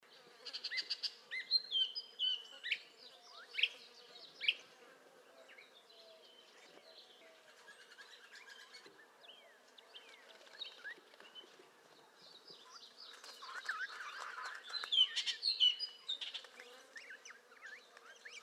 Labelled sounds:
Streak-backed Oriole (Icterus pustulatus)
- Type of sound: call, song
- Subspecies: microstictus
- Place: Arroyo Uvalama, Álamos, Sonora, Mexico
- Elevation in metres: 400
- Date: 2018-05-10 07:28
- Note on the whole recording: days songs at, e.g., start, 0:13, 0:24, 1:12, 1:42, 2:02, 3:01, 3:16 nasal calls at, e.g., 2:00, 3:04 high chert or chink calls at e.g., 3:59, 5:41 onward, becoming loud chenks at 6:48, chinks after 7:11 loud physical and vocal battle between adult male and either a female or one-year old male at 8:50 with wing battling audible, followed by nice day songs by a one-year-old male after 9:29, the last in flight, and some rattles